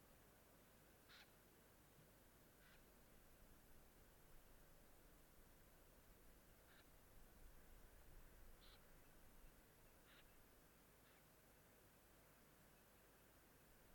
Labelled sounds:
Common Snipe (Gallinago gallinago)
- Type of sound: flight call, nocturnal flight call
- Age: adult
- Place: Kinloch, Isle of Rum, Scotland, United Kingdom
- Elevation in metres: 10
- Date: 2021-04-01 05:46